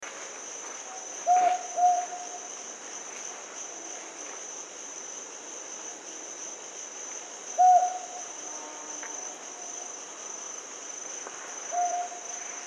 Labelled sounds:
Pemba Scops Owl (Otus pembaensis)
- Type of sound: call, duet, song
- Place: Pemba North, Ngezi Forest edge., Tanzania
- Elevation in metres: 40
- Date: 2017-10-19 18:30